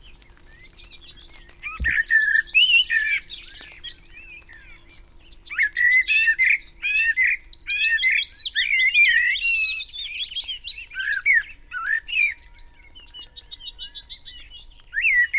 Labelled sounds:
Common Blackbird (Turdus merula)
- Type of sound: song